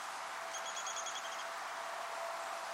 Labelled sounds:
Downy Woodpecker (Dryobates pubescens)
- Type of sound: call
- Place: Batchawana Bay Provincial Park, Ontario, Canada
- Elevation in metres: 180
- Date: 2014-05-10 10:40
- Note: Modifications: HPF1000&2000 Recorded with Sennheiser ME66 /K6 and Olympus LS-14